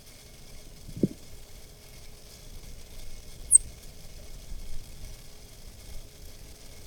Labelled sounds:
Rufous-winged Sparrow (Peucaea carpalis)
- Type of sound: call
- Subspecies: bangsi
- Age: adult
- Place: Topolobampo, Ahome, Sinaloa, Mexico
- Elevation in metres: 40
- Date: 2020-06-17 07:00